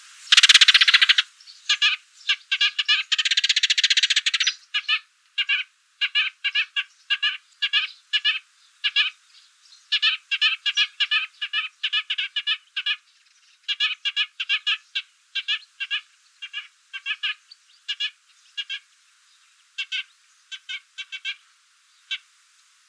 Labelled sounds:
Eurasian Tree Sparrow (Passer montanus)
- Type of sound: alarm call, call
- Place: Tadten, Neusiedl am See, Burgenland, Austria
- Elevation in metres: 110
- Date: 2019-06-21 11:00